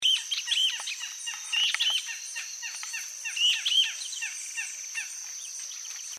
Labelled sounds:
Yellow-bellied Elaenia (Elaenia flavogaster)
- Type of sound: call
- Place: Parque deportivo, Ibague, Tolima, Colombia
- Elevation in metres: 1100
- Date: 2013-09-02 10:37